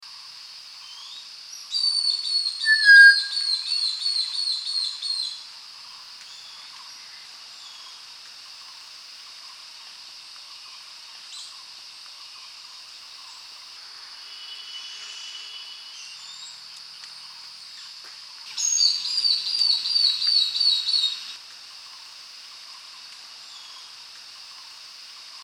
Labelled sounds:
Long-tailed Broadbill (Psarisomus dalhousiae)
- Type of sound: song
- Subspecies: psittacinus
- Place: Tapan Road, West Sumatra, Sumatra, Indonesia
- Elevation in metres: 1100
- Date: 2016-07-10 08:48